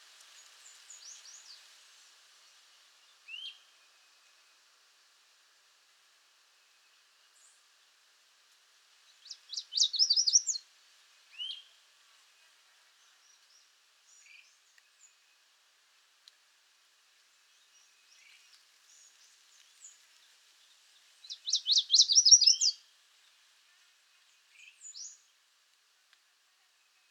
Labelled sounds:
American Yellow Warbler (Setophaga aestiva)
- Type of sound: song